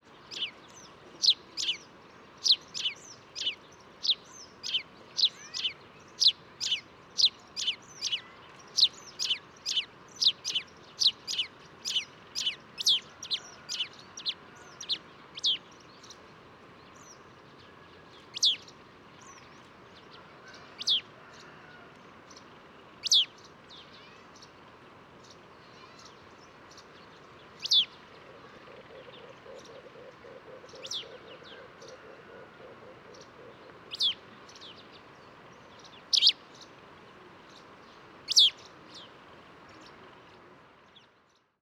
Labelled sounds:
Plain-backed Sparrow (Passer flaveolus)
- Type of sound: call, song
- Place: Gò Công Đông, Tien Giang, Vietnam
- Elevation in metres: 0
- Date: 2012-12-30 12:58